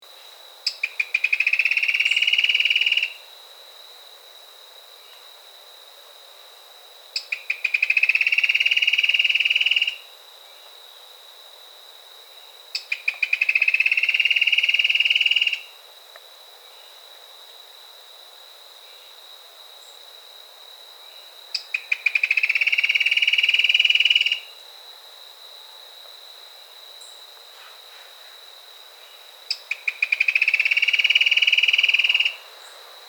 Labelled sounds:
Trilling Gnatwren (Ramphocaenus melanurus)
- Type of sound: song
- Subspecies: griseodorsalis
- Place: Colombia El 18, Valle del Cauca, Colombia
- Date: 2008-07-17 09:00